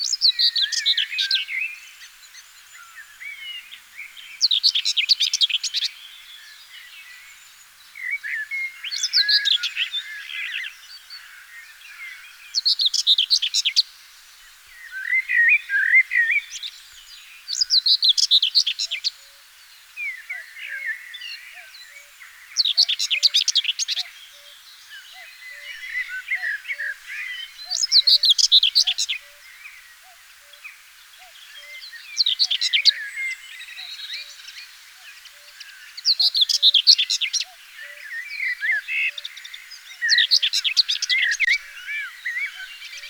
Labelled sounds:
Common Whitethroat (Curruca communis)
- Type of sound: song